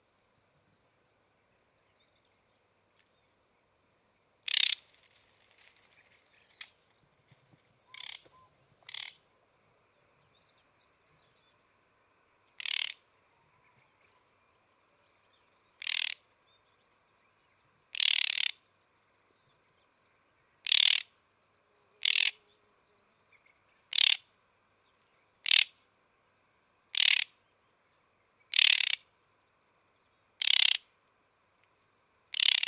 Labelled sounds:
Oriental Reed Warbler (Acrocephalus orientalis)
- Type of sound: call